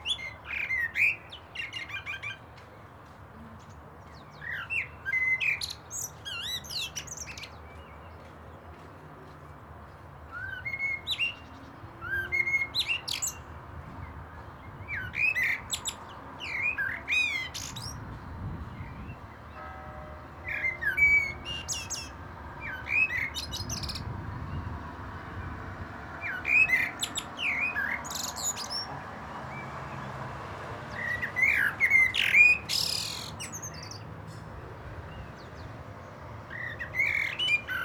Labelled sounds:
Common Blackbird (Turdus merula)